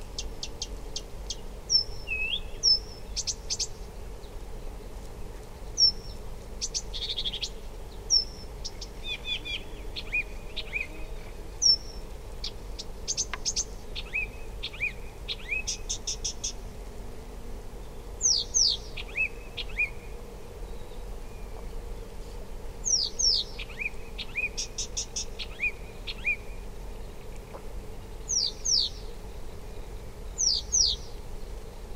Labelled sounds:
Blyth's Reed Warbler (Acrocephalus dumetorum)